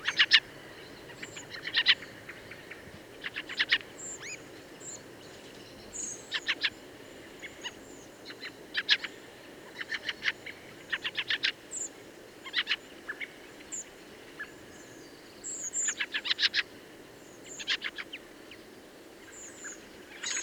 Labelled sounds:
Fieldfare (Turdus pilaris)
- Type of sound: flight call
- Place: Saint-Prix, Saône-et-Loire, Bourgogne-Franche-Comté, France
- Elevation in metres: 900
- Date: 2016-10-27 08:25
- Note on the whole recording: 5 individus, cris divers en vol